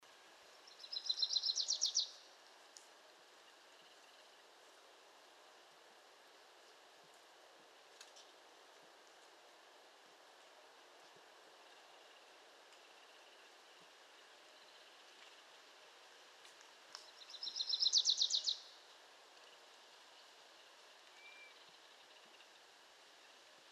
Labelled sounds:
Grace's Warbler (Setophaga graciae)
- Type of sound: song
- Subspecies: graciae
- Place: Rancho Santa Barbara, Sonora, Mexico
- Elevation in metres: 1200
- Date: 2018-05-11 11:54